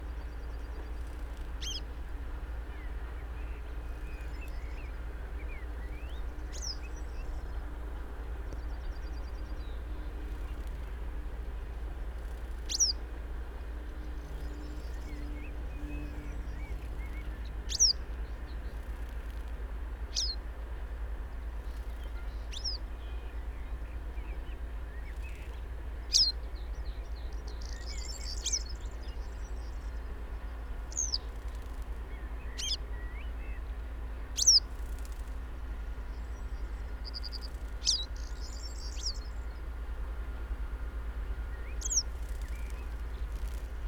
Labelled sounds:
Western Yellow Wagtail (Motacilla flava)
- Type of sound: call
- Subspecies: flavissima
- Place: Ryedale District (near Helperthorpe), North Yorkshire, England, United Kingdom
- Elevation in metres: 90
- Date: 2018-05-06 06:56